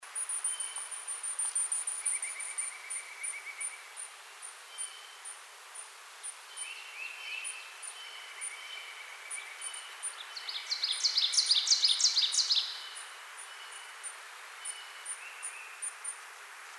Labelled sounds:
Tufted Titmouse (Baeolophus bicolor)
- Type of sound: call
- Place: Pittsgrove Township, Salem County, New Jersey, United States
- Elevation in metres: 20
- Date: 2007-04-26 07:30
- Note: high-pitched call